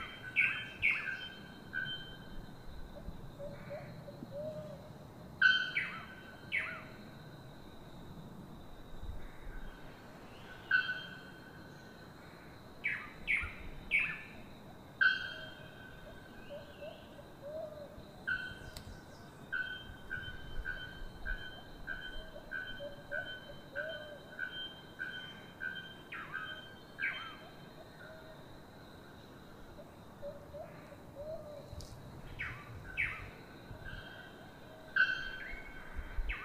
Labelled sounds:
Bare-throated Bellbird (Procnias nudicollis)
- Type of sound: song